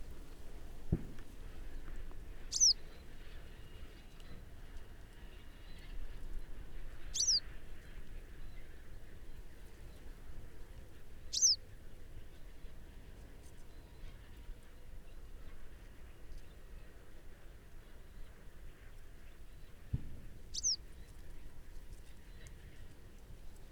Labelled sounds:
Western Yellow Wagtail (Motacilla flava)
- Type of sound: call, flight call
- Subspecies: flavissima
- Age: adult
- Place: Ryedale District (near West Lutton), North Yorkshire, England, United Kingdom
- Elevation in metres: 110
- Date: 2020-07-29 06:41